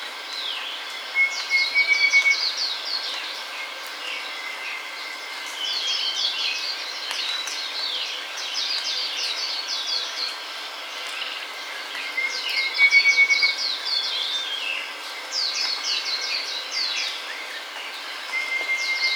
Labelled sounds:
Rufous-capped Babbler (Cyanoderma ruficeps)
- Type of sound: song